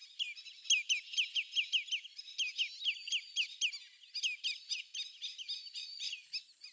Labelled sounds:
Lesser Yellowlegs (Tringa flavipes)
- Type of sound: alarm call
- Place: Texcoco Municipality, Estado de México, Mexico
- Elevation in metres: 2200
- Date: 2019-07-19 10:30